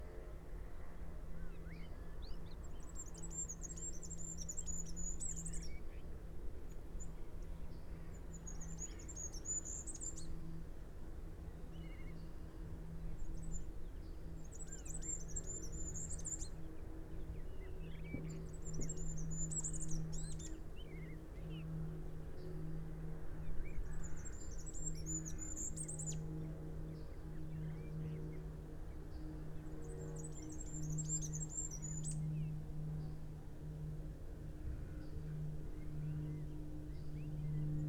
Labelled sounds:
Goldcrest (Regulus regulus)
- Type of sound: song
- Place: Ryedale District (near Helperthorpe), North Yorkshire, England, United Kingdom
- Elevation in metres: 90
- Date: 2017-03-14 07:39
- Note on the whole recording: Goldcrest song ... not filtered ... parabolic ... background noise